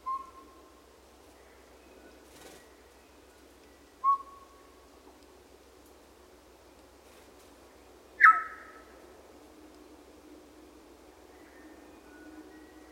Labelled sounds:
New Zealand Bellbird (Anthornis melanura)
- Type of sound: call